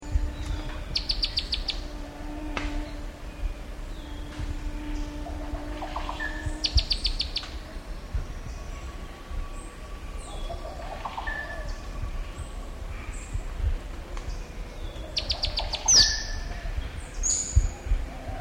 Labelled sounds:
Olive Tufted Flycatcher (Mitrephanes olivaceus)
- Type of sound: call
- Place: San Miguel Chico, Madidi NP, La Paz, Bolivia
- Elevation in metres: 1600
- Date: 2000-09-10 18:12